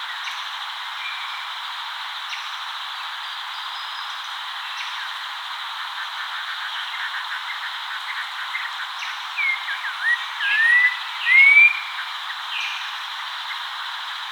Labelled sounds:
Tanzanian Illadopsis (Illadopsis distans)